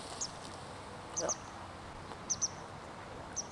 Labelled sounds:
Grey Wagtail (Motacilla cinerea)
- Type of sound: flight call
- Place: Wijk bij Duurstede, Wijk bij Duurstede, Utrecht, Netherlands
- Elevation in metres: 4
- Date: 2020-10-11 11:50
- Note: Flight calls of a lone individual given during autumn migration. Olympus LS12 with 2 Primo EM172 mics